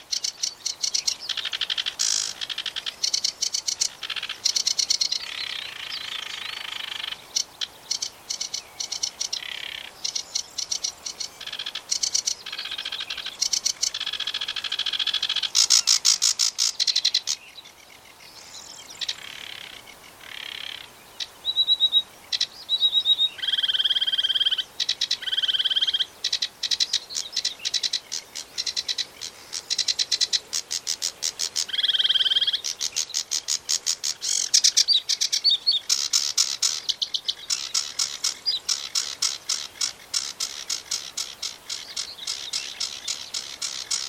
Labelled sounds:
Sedge Warbler (Acrocephalus schoenobaenus)
- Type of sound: song